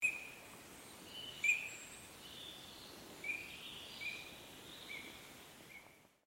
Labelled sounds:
Eurasian Teal (Anas crecca)
- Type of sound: flight call
- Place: Puurmani Parish, Jõgeva maakond, Estonia
- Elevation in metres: 50
- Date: 2016-04-28 21:30
- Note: Noise removal + amplification w/ Audacity